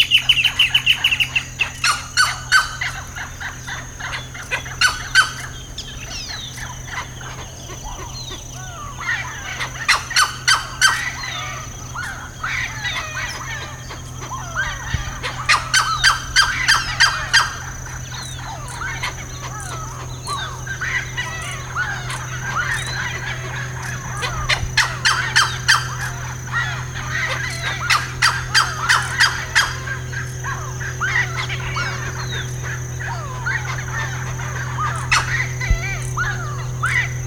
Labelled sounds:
Giant Wood Rail (Aramides ypecaha)
- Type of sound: call, song
- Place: Carlos Pellegrini, Corrientes, Argentina
- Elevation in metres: 70
- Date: 2017-03-27 19:00